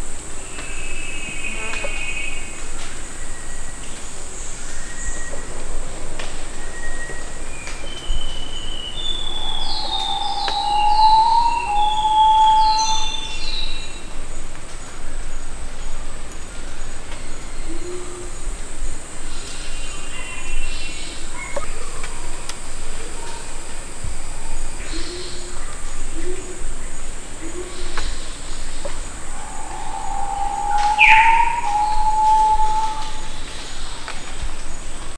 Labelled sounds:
Papuan Pitta (Erythropitta macklotii)
- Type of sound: song